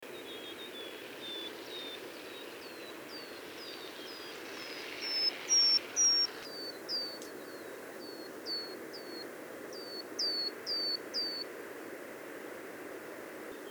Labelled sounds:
Eastern Ground Parrot (Pezoporus wallicus)
- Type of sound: song
- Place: Strahan, Tas, Australia
- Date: 2012-01-05 21:39
- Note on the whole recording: Song of several birds